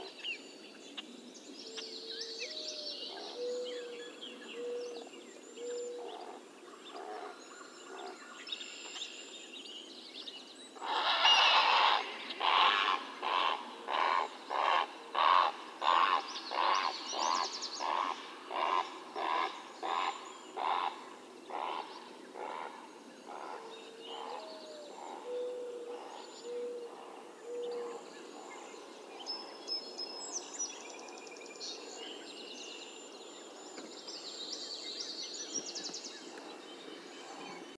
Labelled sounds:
Great Blue Heron (Ardea herodias)
- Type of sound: alarm call